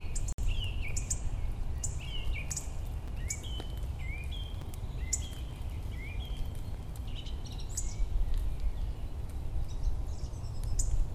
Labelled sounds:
Hawfinch (Coccothraustes coccothraustes)
- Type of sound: call
- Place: Dahme-Spreewald (near Heidesee), Brandenburg, Germany
- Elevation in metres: 40
- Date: 2014-03-22 16:05